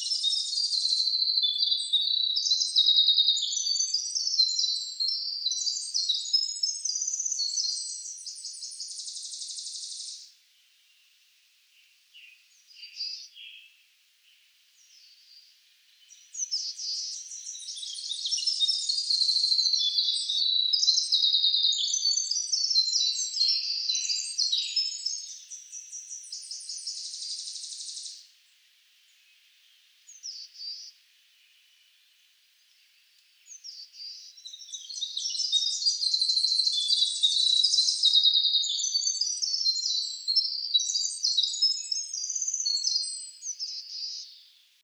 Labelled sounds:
Winter Wren (Troglodytes hiemalis)
- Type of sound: song